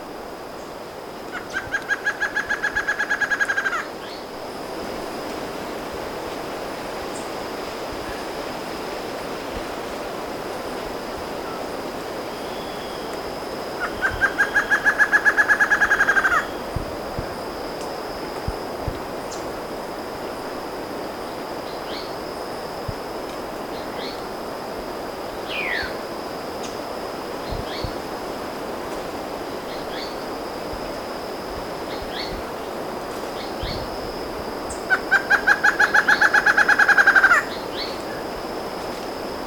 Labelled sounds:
Lined Antshrike (Thamnophilus tenuepunctatus)
- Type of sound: call, song
- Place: near La Morada, Peru
- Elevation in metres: 1800
- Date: 2016-10-09 13:30